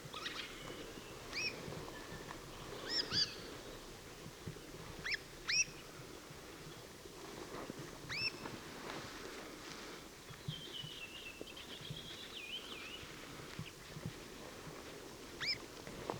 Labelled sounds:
Fieldfare (Turdus pilaris)
- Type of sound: call, flight call
- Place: Arrondissement de Carpentras (near Bédoin), Vaucluse, Provence-Alpes-Côte d'Azur, France
- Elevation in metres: 1800
- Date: 2021-11-20 09:00